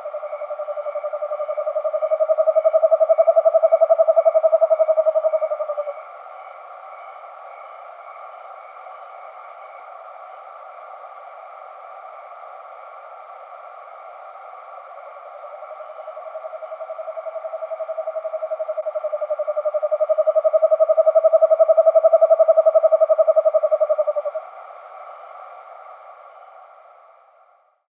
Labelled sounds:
Yungas Screech Owl (Megascops hoyi)
- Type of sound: song